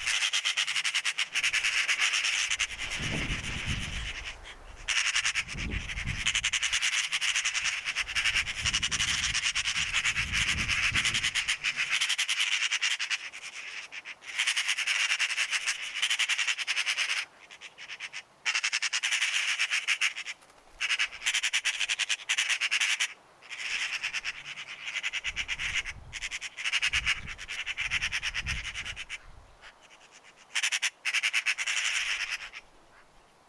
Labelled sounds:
Eurasian Magpie (Pica pica)
- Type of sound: call